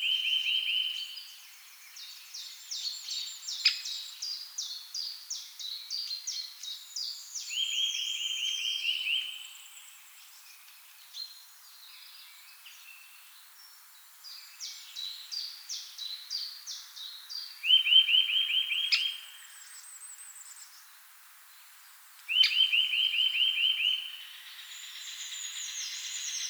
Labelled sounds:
Eurasian Nuthatch (Sitta europaea)
- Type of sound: song